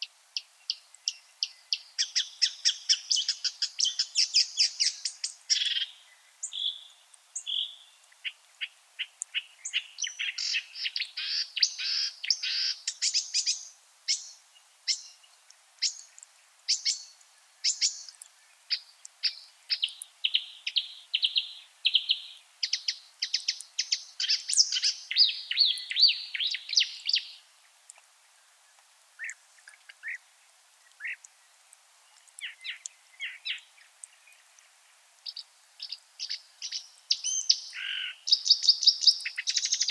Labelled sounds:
Marsh Warbler (Acrocephalus palustris)
- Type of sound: song